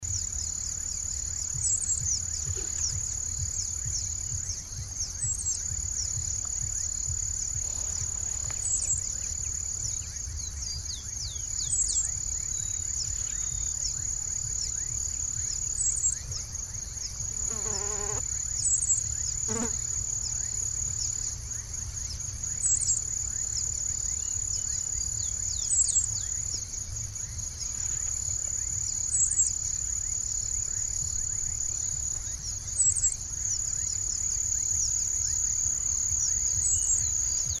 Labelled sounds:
Black-masked Finch (Coryphaspiza melanotis)
- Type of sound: song
- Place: Jaguariaíva, Brazil
- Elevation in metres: 820
- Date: 2009-12-11 16:00